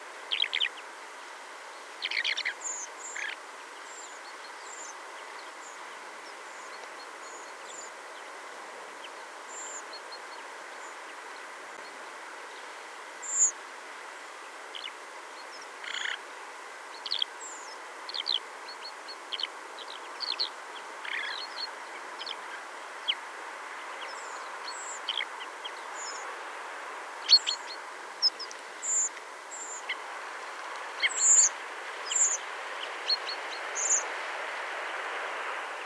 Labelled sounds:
Redwing (Turdus iliacus)
- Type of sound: flight call
- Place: Armorique Natural Regional Park (near Ouessant), Finistère, Bretagne, France
- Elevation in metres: 30
- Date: 2018-10-29 09:00